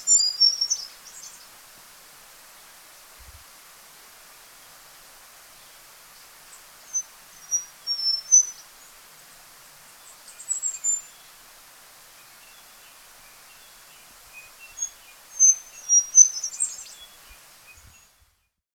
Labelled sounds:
Bluish Flowerpiercer (Diglossa caerulescens)
- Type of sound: song